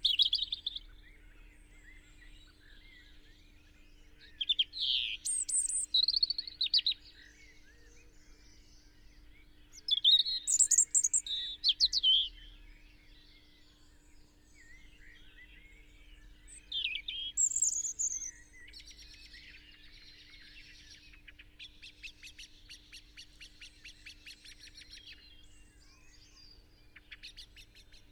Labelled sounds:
European Robin (Erithacus rubecula)
- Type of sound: song